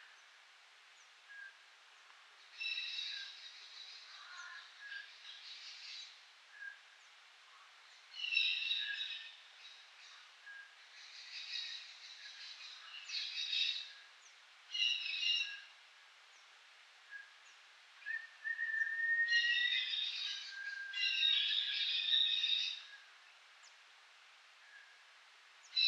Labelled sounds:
Western Striolated Puffbird (Nystalus obamai)
- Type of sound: call